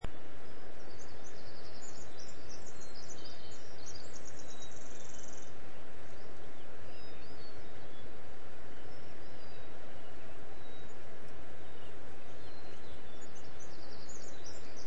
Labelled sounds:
Pacific Wren (Troglodytes pacificus)
- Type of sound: song
- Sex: male
- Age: adult
- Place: Conrad, Yukon, Canada
- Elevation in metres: 900
- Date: 2021-06-10 03:30
- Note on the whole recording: ARU recording from CWS High Elevation Program (HEMP)